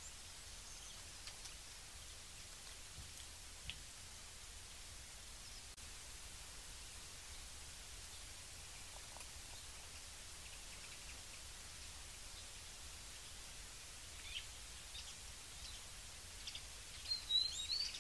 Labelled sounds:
Common Linnet (Linaria cannabina)